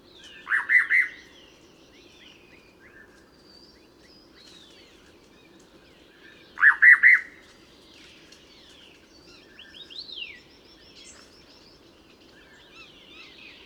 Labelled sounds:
Taiwan Scimitar Babbler (Pomatorhinus musicus)
- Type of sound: song